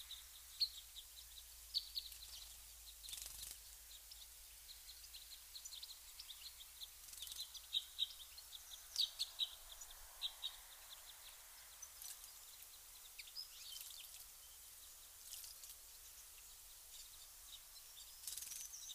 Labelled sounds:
Red Crossbill (Loxia curvirostra)